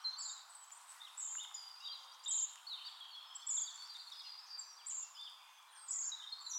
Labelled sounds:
Short-toed Treecreeper (Certhia brachydactyla)
- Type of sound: call
- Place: Arrondissement Gent (near Aalter), East Flanders, Flanders, Belgium
- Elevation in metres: 40
- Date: 2023-03-11 08:00